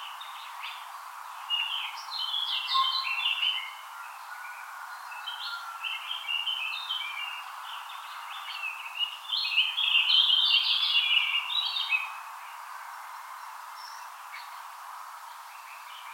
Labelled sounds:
Eurasian Blackcap (Sylvia atricapilla)
- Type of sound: song